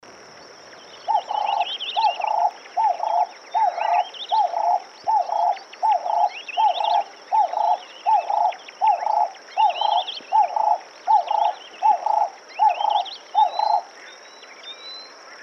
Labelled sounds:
Ring-necked Dove (Streptopelia capicola)
- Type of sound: song
- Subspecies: tropica
- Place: Tsavo West National Park, Taita-Taveta County, Kenya
- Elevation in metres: 900
- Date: 2018-12-09 10:19